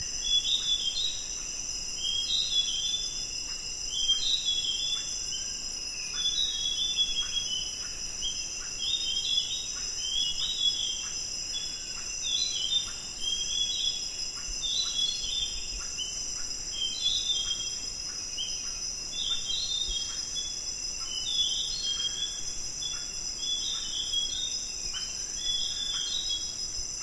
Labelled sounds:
Forest Robin (Stiphrornis erythrothorax)
- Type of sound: song
- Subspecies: erythrothorax
- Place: Parc National de la Forêt de Taï, Ivory Coast
- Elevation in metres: 130
- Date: 2015-03-04 09:00